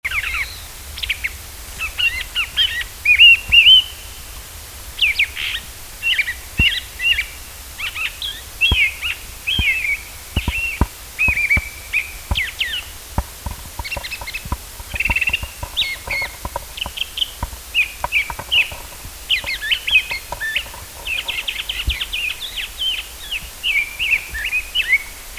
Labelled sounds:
Crissal Thrasher (Toxostoma crissale)
- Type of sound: song
- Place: Bylas, Graham County, Arizona, United States
- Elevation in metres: 850
- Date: 2018-12-25 08:00
- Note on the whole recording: The bird was perched on a cholla cactus upslope and on a small hill about 50 meters away. A plane went over, but once it passed it was pretty quiet out there. Only ran a high pass filter on the audio. The weather conditions in the desert are showing for a mild winter. October rains followed by warm temps and no freezing have triggered a "spring" condition and I wonder if the bird is thinking about early nesting